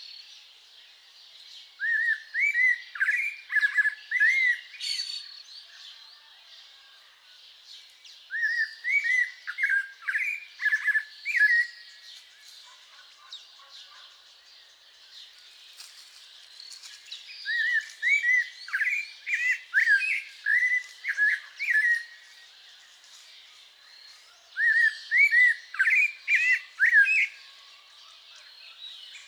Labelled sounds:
Rufous-backed Thrush (Turdus rufopalliatus)
- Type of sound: song